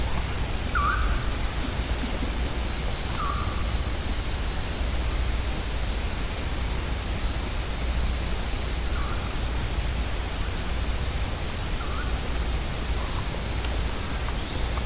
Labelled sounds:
Short-tailed Nighthawk (Lurocalis semitorquatus)
- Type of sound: song
- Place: FLONA de São Francisco de Paula, Rio Grande do Sul, Brazil
- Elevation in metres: 900
- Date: 2015-01-10 21:00